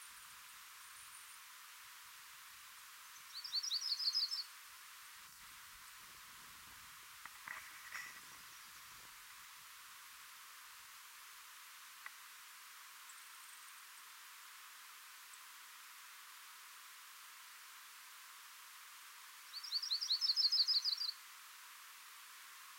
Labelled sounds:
Myrtle Warbler (Setophaga coronata)
- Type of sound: song